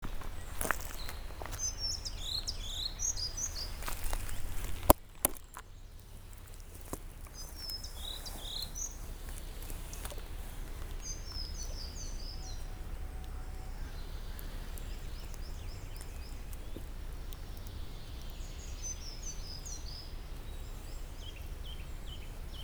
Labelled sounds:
Semicollared Flycatcher (Ficedula semitorquata)
- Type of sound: song
- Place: Sym, Astara, Azerbaijan
- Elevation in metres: 500
- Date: 2019-04-15 15:30